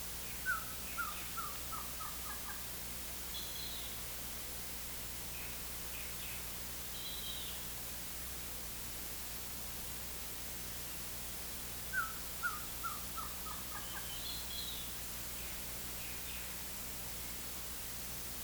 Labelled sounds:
Blackish-grey Antshrike (Thamnophilus nigrocinereus)
- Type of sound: song